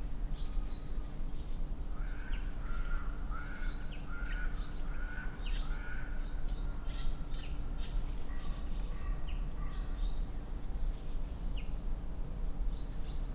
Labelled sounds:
Long-tailed Tit (Aegithalos caudatus)
- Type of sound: call